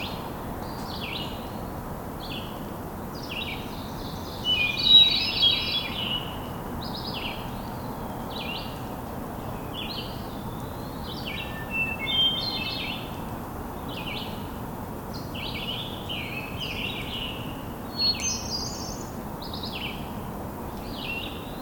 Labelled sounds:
Hermit Thrush (Catharus guttatus)
- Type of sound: song